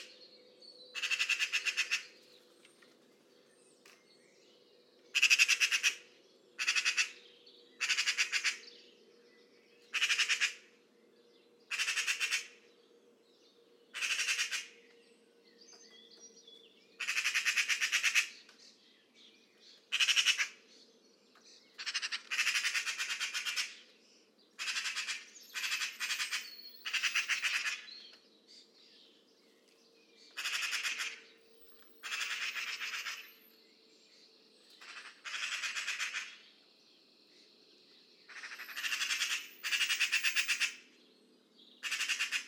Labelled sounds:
Eurasian Magpie (Pica pica)
- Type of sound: alarm call